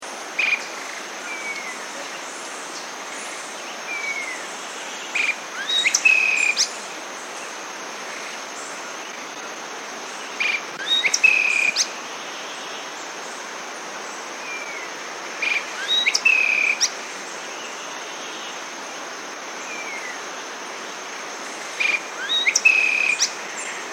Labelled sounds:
Bronze-green Euphonia (Euphonia mesochrysa)
- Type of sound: song
- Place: Serranía Pilón, Pilón Lajas Biosphere Reserve, Beni, Bolivia
- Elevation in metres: 350
- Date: 1998-02-12 15:17
- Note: After playback. At 950 m. LNS #88063 (part of)